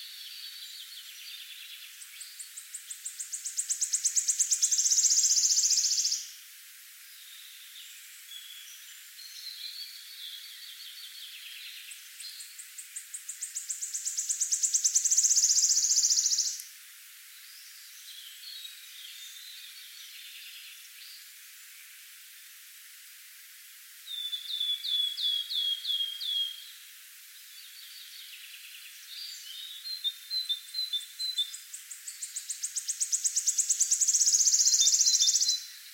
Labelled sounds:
Wood Warbler (Phylloscopus sibilatrix)
- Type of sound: song